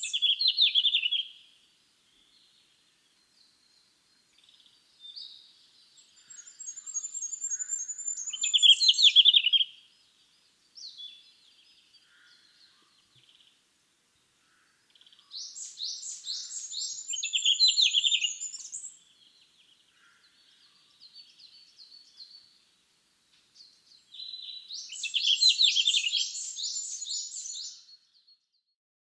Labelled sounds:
Red-flanked Bluetail (Tarsiger cyanurus)
- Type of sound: song